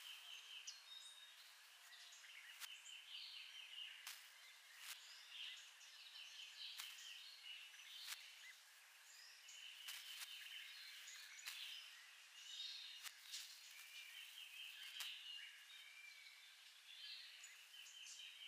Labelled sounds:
Brown-backed Solitaire (Myadestes occidentalis)
- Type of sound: song